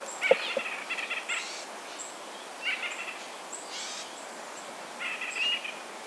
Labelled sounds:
White-breasted Nuthatch (Sitta carolinensis)
- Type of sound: call
- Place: Mesa del Campanero, Sonora, Mexico
- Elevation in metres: 2100
- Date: 2015-08-14 08:30
- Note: High pass filter ran and amplified. In an area of mixed Pine-oak with a lot of Arbutus sp with a Arctostaphylos sp. dominated understory. Came in to spishing and pygmy owl whistling. Part of a longer recording which includes XC282597 where this individual is in the background of